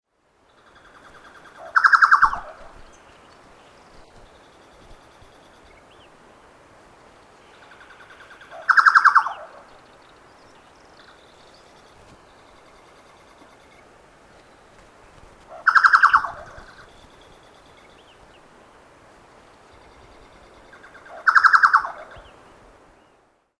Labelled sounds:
Chucao Tapaculo (Scelorchilus rubecula)
- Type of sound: song
- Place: PN Nahuelbuta, Malleco, IX Region, Chile
- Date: 1999-11-09